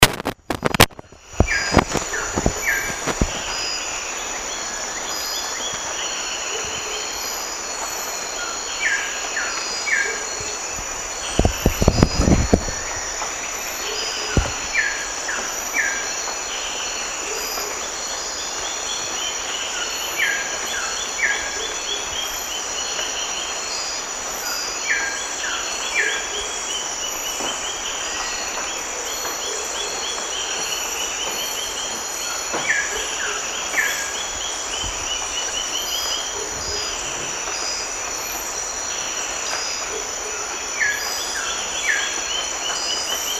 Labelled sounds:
Black-cheeked Ant Tanager (Habia atrimaxillaris)
- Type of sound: song
- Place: Bosque del Rio Tigre, Costa Rica
- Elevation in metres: 130
- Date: 2013-12-27 06:00
- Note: Dawn song, unfiltered, as is often with this species, near a stream